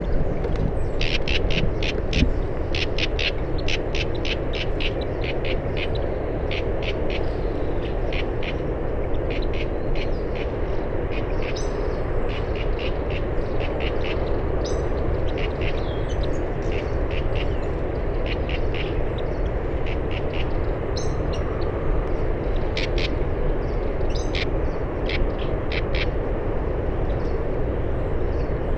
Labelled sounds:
House Wren (Troglodytes aedon)
- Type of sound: alarm call
- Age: adult
- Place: Humedal de Mantagua, Valparaiso, Región de Valparaíso, Chile
- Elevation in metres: 10
- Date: 2023-05-21 08:30